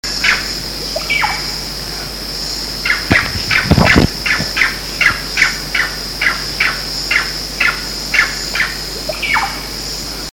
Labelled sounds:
Russet-backed Oropendola (Psarocolius angustifrons)
- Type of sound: song
- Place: Paucarillo, Rio Orosa, Loreto, Peru
- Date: 1996-08-17